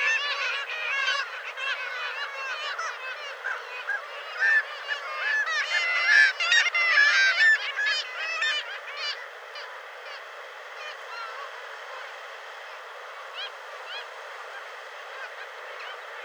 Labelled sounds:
Black-legged Kittiwake (Rissa tridactyla)
- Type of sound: call